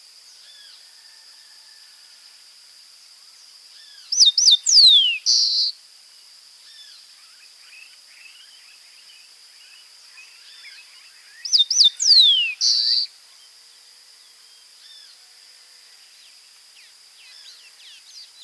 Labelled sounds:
Rufous-collared Sparrow (Zonotrichia capensis)
- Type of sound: song